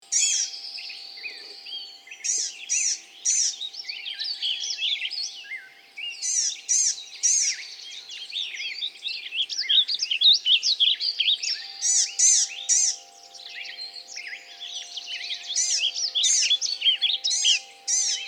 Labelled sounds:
Blue-grey Gnatcatcher (Polioptila caerulea)
- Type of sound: call
- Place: Garberville, Humboldt County, California, United States
- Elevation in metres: 160
- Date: 2014-05-17 06:23